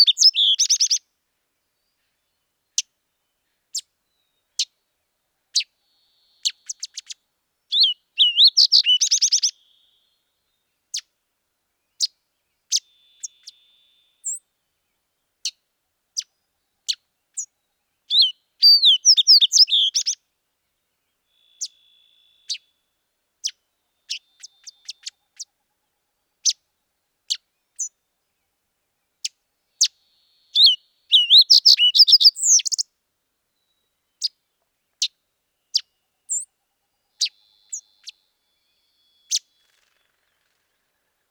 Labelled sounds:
Sooty Fox Sparrow (Passerella unalaschcensis)